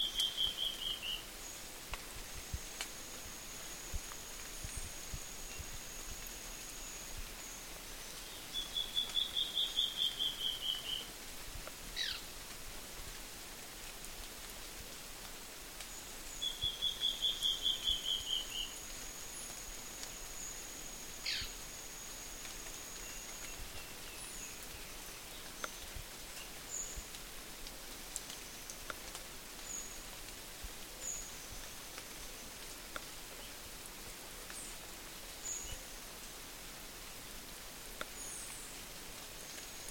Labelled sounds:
Black-faced Antbird (Myrmoborus myotherinus)
- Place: La Macarena. Meta, Colombia
- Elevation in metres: 250
- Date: 2010-08-23 8:10